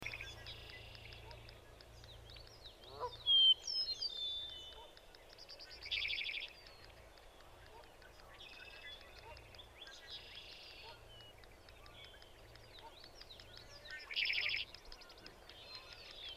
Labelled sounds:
Yellow Rail (Coturnicops noveboracensis)
- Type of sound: song
- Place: Delmarva Peninsula (near Chincoteague), Accomack County, Virginia, United States
- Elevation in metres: 0
- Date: 2021-05-07 06:37